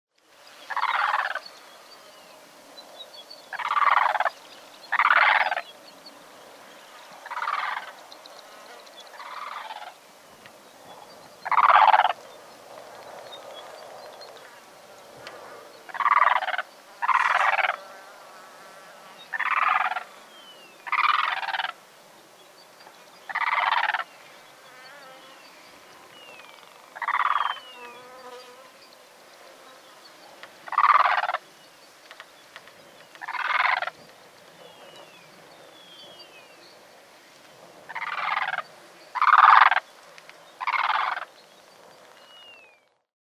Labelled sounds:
Blue Crane (Grus paradisea)
- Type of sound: call
- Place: Bontebok National Park, Swellendam, Western Cape, South Africa
- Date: 2017-09-29 09:30
- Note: Calls of two birds in flight